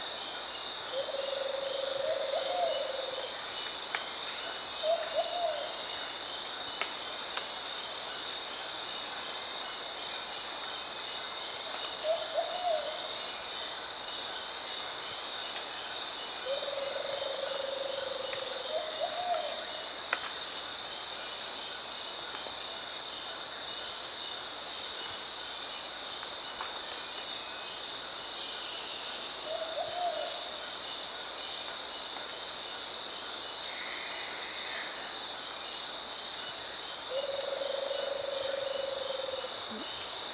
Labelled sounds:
Red-headed Barbet (Eubucco bourcierii)
- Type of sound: song
- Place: Bremen-Buenos Aires, Vereda Cruces, Filandia, Quindío, Colombia
- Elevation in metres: 1930
- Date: 2008-01-13 06:40
- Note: ID accurancy: 100%. Habitat: Secondary forest. Code: OHM020A_1019 Eubucco bourcieri. Equipment: Marantz PMD 222 with Sennheiser ME 66, TDK 60 SA-II